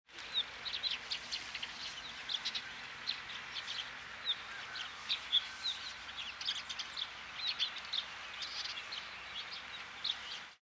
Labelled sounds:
Saxaul Sparrow (Passer ammodendri)
- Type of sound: call
- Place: Farmland around Ruoqiang, Xingjiang, China
- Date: 2019-07-20 07:30